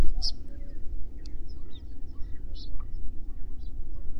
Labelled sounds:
Blyth's Pipit (Anthus godlewskii)
- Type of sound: call, flight call
- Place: Ulaanbaatar, Xan-Uul, Ulaanbaatar, Mongolia
- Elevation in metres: 1500
- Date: 2023-06-03 05:25